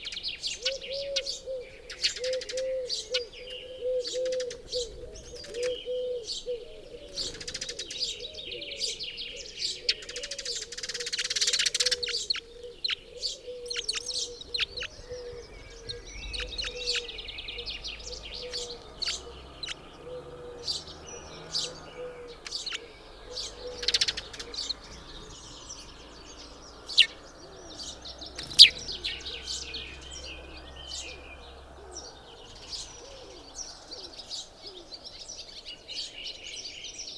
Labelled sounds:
Eurasian Tree Sparrow (Passer montanus)
- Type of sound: call